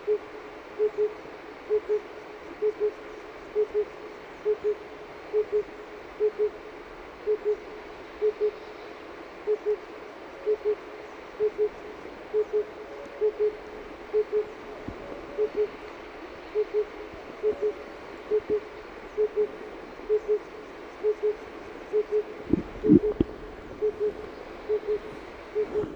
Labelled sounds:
Oriental Cuckoo (Cuculus optatus)
- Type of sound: song